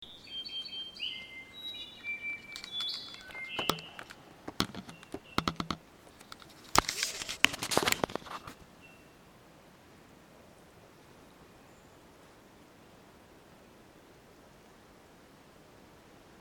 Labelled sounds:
Slate-colored Solitaire (Myadestes unicolor)
- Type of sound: song
- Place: Reserva El Jaguar, Jinotega, Nicaragua
- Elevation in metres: 1300
- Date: 2017-03-06 17:00
- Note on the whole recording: Recording unmodified. Lower cloud forest